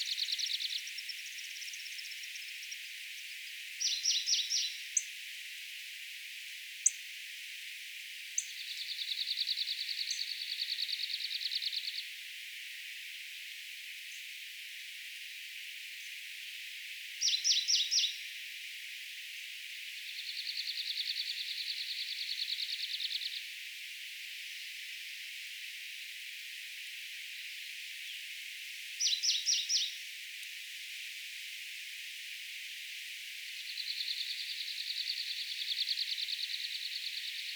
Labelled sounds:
Dusky Warbler (Phylloscopus fuscatus)
- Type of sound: song